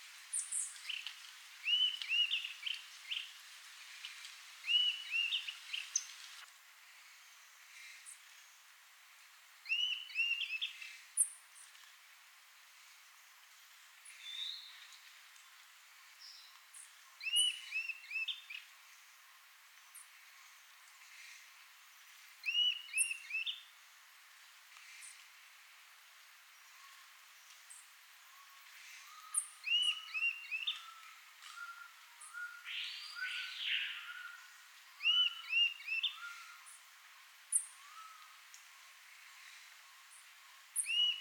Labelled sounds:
Yungas Tyrannulet (Phyllomyias weedeni)